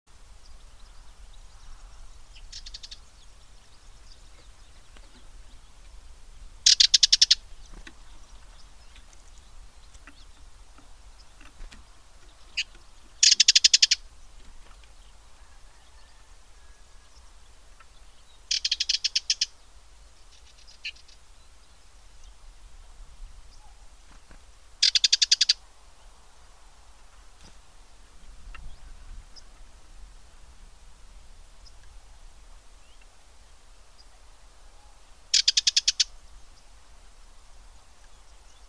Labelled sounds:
Sardinian Warbler (Curruca melanocephala)
- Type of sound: call
- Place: espartinas, sevilla, andalucía, Spain
- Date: 2017-01-07